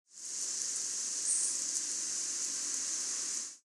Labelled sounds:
Yellow-striped Brushfinch (Atlapetes citrinellus)
- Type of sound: call
- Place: Rio Sosa valley south of Tafi del Valle, Tucuman, Argentina
- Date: 2013-10-12 15:00